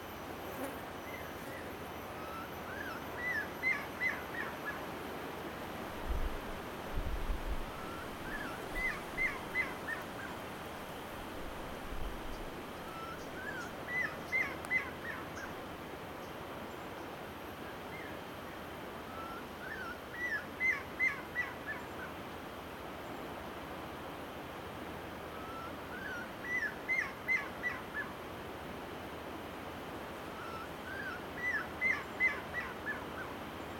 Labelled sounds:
Stork-billed Kingfisher (Pelargopsis capensis)